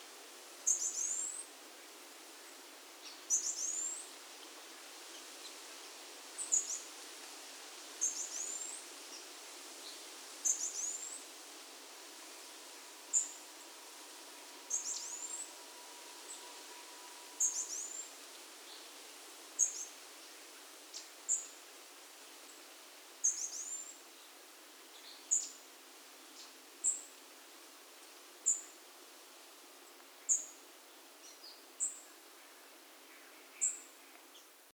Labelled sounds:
Brown Tanager (Orchesticus abeillei)
- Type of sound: call